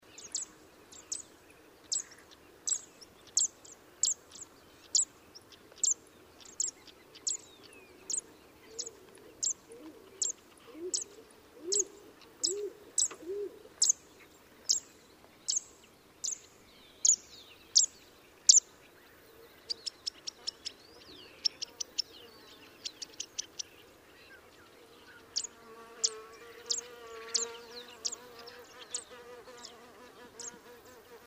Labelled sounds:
Zitting Cisticola (Cisticola juncidis)
- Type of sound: song
- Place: Castelldans, Les Garrigues, Catalunya, Spain
- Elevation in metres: 360
- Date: 2020-08-19 09:30
- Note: In flight and perched